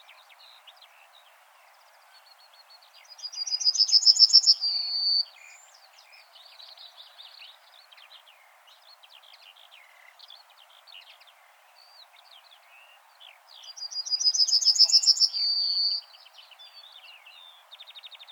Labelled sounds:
Yellowhammer (Emberiza citrinella)
- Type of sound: song